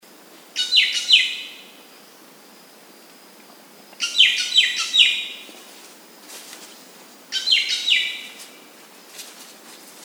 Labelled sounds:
Spangled Drongo (Dicrurus bracteatus)
- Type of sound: call
- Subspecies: carbonarius
- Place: Varirata National Park, National Capital District, Papua New Guinea
- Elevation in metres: 800
- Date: 2007-07-01 15:24